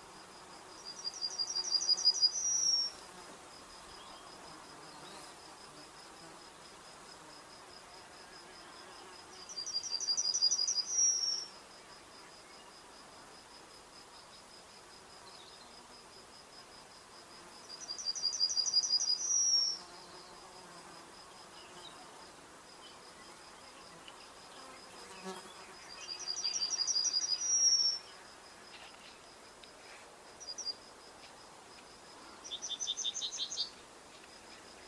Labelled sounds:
Yellowhammer (Emberiza citrinella)
- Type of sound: song